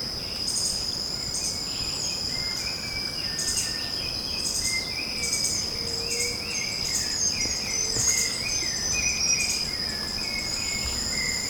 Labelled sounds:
Sharp-tailed Streamcreeper (Lochmias nematura)
- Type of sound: song